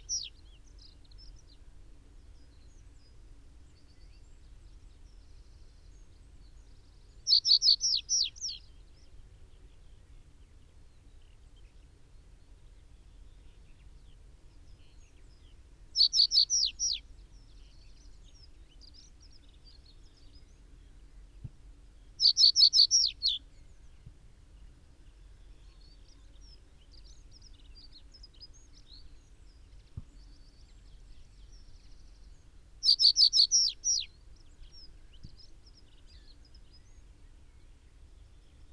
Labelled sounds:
Common Reed Bunting (Emberiza schoeniclus)
- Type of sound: song